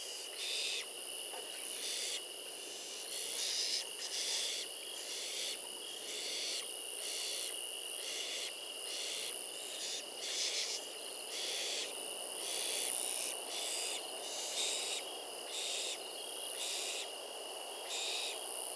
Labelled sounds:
American Barn Owl (Tyto furcata)